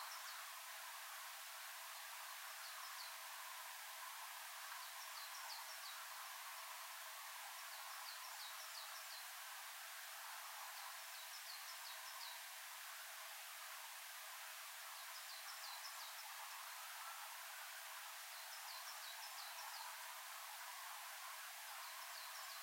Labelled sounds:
Coal Tit (Periparus ater)
- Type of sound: call